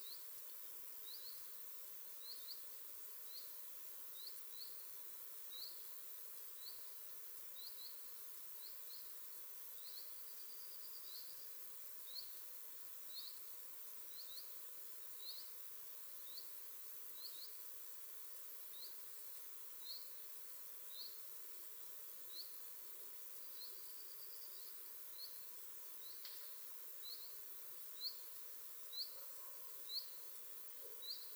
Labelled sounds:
Common Chiffchaff (Phylloscopus collybita)